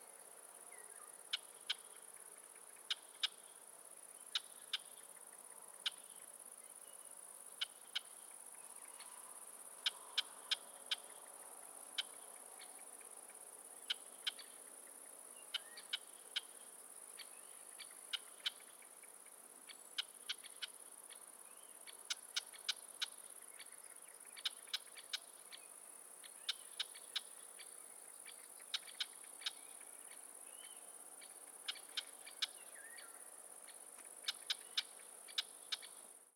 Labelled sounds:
Red-backed Shrike (Lanius collurio)
- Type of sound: alarm call